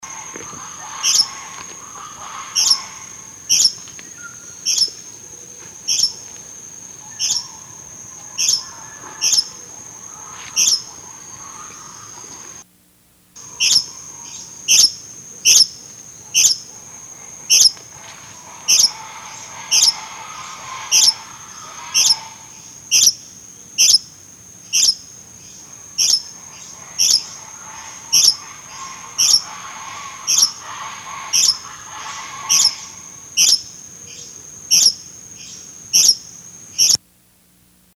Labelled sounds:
White-whiskered Hermit (Phaethornis yaruqui)
- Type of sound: song
- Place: Los Ríos: 'Río Palenque Science Center', Ecuador
- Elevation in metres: 300
- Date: 1992-09-18 7:30